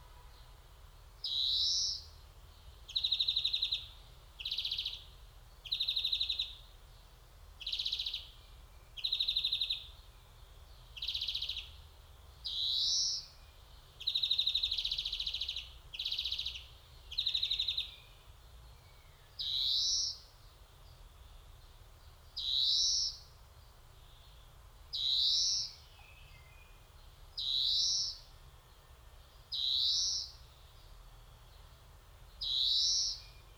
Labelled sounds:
European Greenfinch (Chloris chloris)
- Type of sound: song